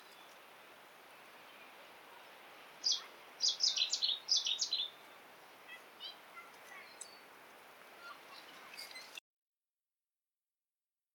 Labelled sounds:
Cetti's Warbler (Cettia cetti)
- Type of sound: song
- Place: Oudeschild, Texel, Noord-Holland, Netherlands
- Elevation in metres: 0
- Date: 2020-04-06 15:45